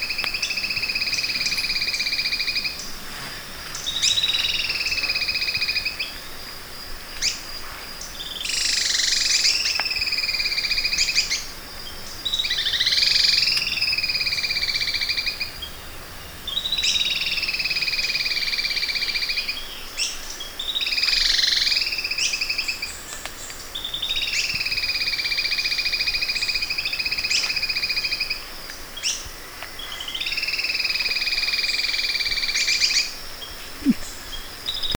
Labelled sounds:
Rufous-breasted Leaftosser (Sclerurus scansor)
- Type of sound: canto